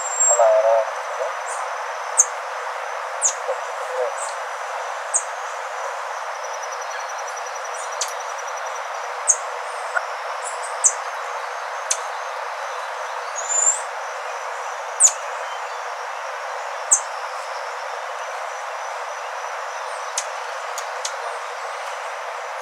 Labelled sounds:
Flame-faced Tanager (Tangara parzudakii)
- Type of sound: call